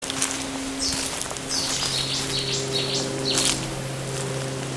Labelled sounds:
Cetti's Warbler (Cettia cetti)
- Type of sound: song
- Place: Fano, Provincia di Pesaro e Urbino, Marche, Italy
- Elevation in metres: 20
- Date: 2016-09-24 14:30
- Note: In a little wood with country around, near a little lake